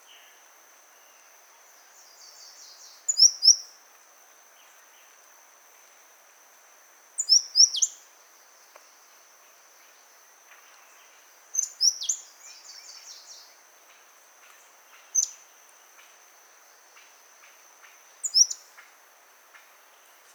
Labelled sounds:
White-winged Tanager (Piranga leucoptera)
- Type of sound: song